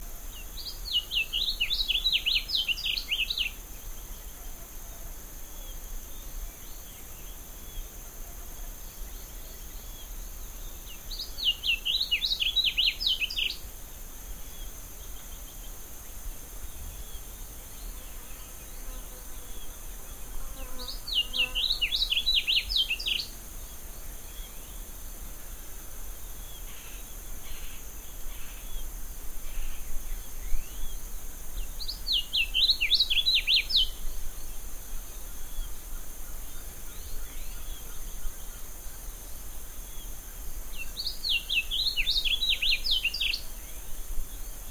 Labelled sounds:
Grey-crowned Yellowthroat (Geothlypis poliocephala)
- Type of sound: song
- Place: Oaxaca, Mexico
- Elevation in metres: 90
- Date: 2013-07-15 10:00